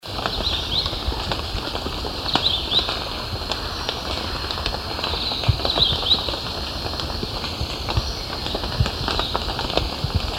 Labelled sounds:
Rufous-naped Greenlet (Pachysylvia semibrunnea)
- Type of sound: song
- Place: Napo: 3 km NW Guagua Sumaco, Ecuador
- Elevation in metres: 1265
- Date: 2002-07-16 07:50